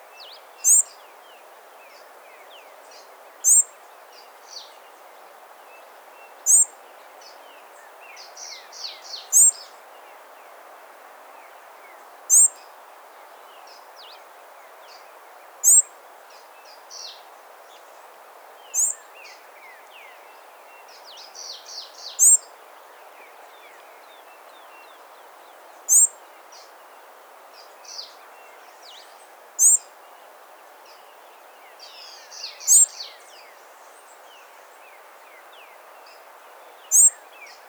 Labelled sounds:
Little Inca Finch (Incaspiza watkinsi)